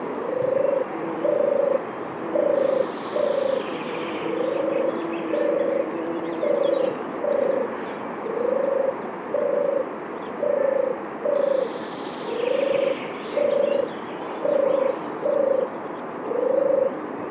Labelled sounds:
European Turtle Dove (Streptopelia turtur)
- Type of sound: song
- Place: Plélan-le-Grand, Ille-et-Vilaine, Bretagne, France
- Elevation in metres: 110
- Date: 2021-05-01 13:01
- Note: TascamDR05X - Dodotronic parabole